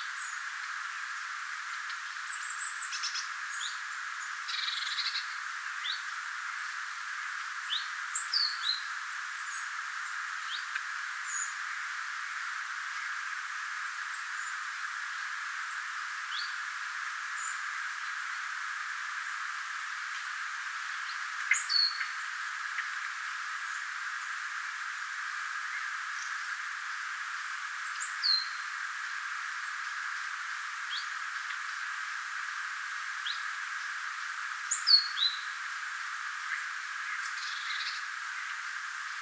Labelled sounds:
Great Tit (Parus major)
- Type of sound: call